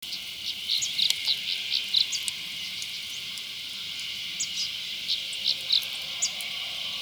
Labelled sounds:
White-rumped Swallow (Tachycineta leucorrhoa)
- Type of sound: flight call
- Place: Três Lagoas, Três Lagoas, Mato Grosso do Sul, Brazil
- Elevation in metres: 320
- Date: 2019-07-26 07:00